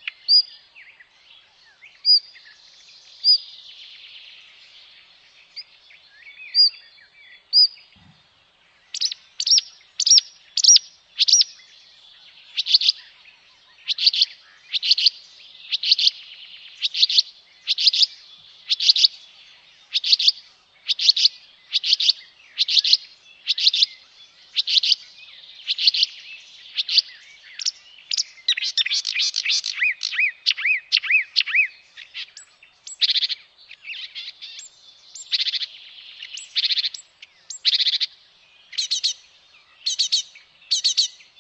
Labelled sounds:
Marsh Warbler (Acrocephalus palustris)
- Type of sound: song